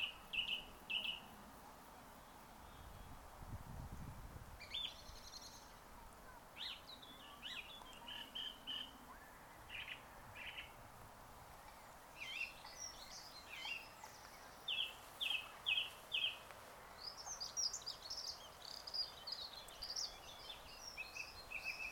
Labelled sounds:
Song Thrush (Turdus philomelos)